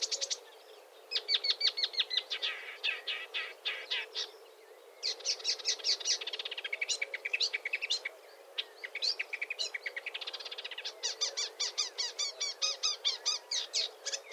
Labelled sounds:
Marsh Warbler (Acrocephalus palustris)
- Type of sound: song